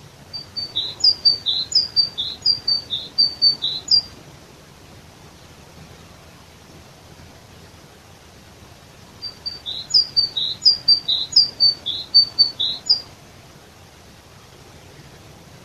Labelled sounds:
Great Tit (Parus major)
- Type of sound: song